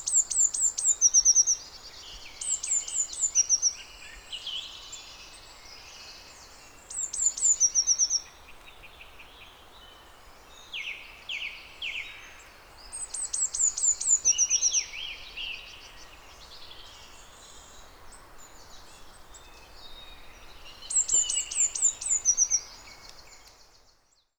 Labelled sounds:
Eurasian Blue Tit (Cyanistes caeruleus)